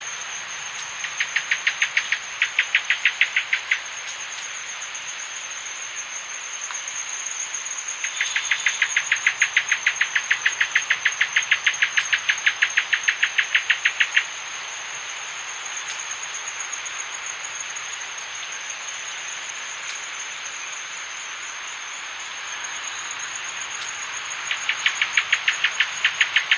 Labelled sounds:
Serra Antwren (Formicivora serrana)
- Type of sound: song
- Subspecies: littoralis
- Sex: male
- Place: Praia do Vargas - Araruama - RJ, Brazil
- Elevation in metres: 0
- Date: 2007-12-16 8:40